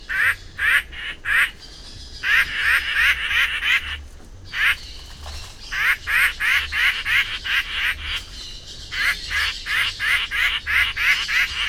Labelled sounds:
Yellow-billed Cacique (Amblycercus holosericeus)
- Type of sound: call
- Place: El Castaño, Mapastepec, Chiapas, Mexico
- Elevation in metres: 10
- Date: 2018-12-20 15:00
- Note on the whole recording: wildtronics mono amplified DR 05 hide in vegetation